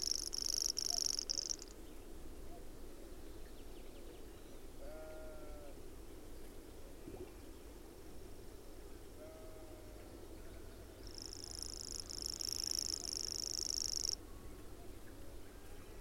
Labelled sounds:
Common Grasshopper Warbler (Locustella naevia)
- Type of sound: song